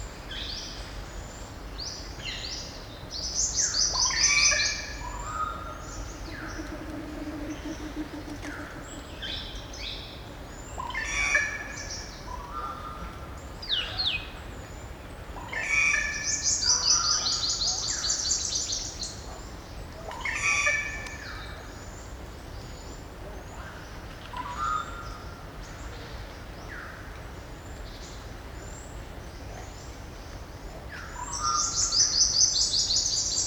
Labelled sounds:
Rufous Treepie (Dendrocitta vagabunda)
- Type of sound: song